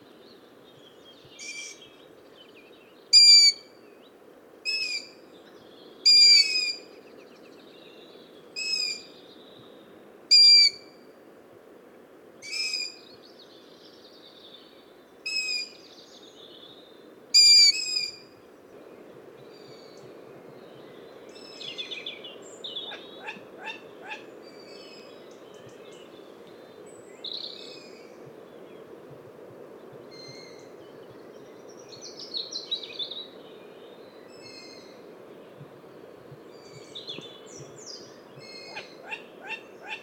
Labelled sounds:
Long-eared Owl (Asio otus)